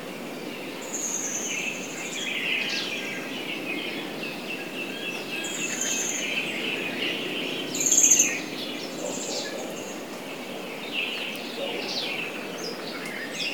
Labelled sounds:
Red Fody (Foudia madagascariensis)
- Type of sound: call